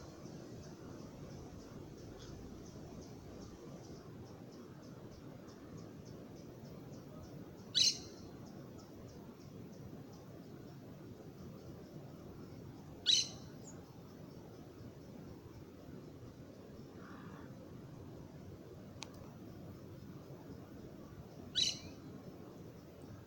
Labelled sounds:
Orange-chinned Parakeet (Brotogeris jugularis)
- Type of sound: call